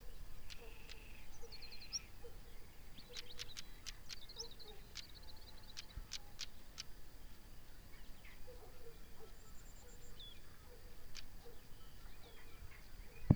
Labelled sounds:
African Stonechat (Saxicola torquatus)
- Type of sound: call
- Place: Cotelo, Portugal
- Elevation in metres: 1000
- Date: 2022-06-16 20:28